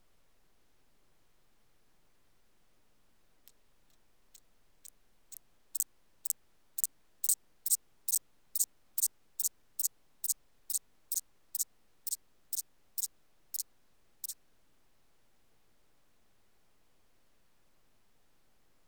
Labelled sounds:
Thyreonotus corsicus
- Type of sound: calling song
- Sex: male
- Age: adult
- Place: Provence, Maussane-les-Alpilles, France
- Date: 2019-06-20 03:51
- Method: studio recording